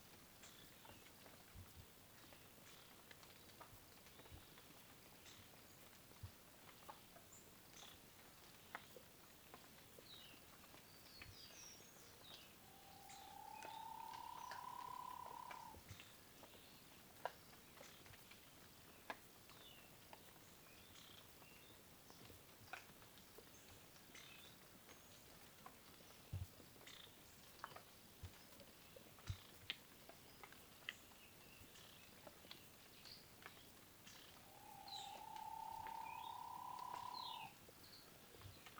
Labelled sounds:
White-breasted Tapaculo (Eleoscytalopus indigoticus)
- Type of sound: song